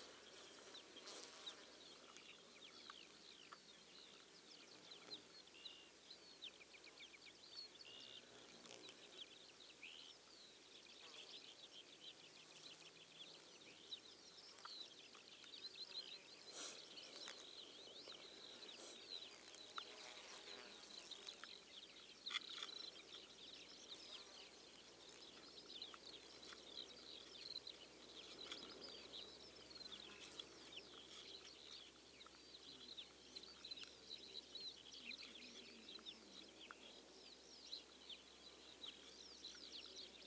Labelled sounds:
Isabelline Wheatear (Oenanthe isabellina)